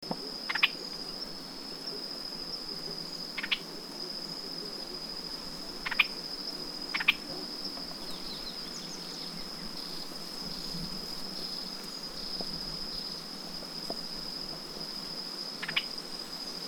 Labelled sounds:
Buff-breasted Wren (Cantorchilus leucotis)
- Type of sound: call
- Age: adult
- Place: Terminal Rodoviário de Ibitinga (near Ibitinga), Ibitinga, São Paulo, Brazil
- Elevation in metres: 500
- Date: 2017-01-24 07:00
- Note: FCF 1906